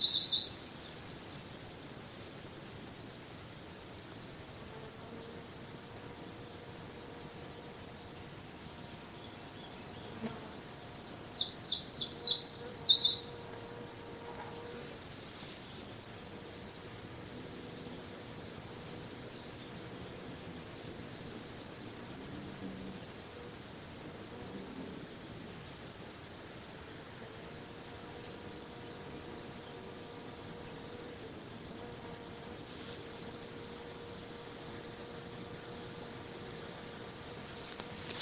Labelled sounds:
Iberian Chiffchaff (Phylloscopus ibericus)
- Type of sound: song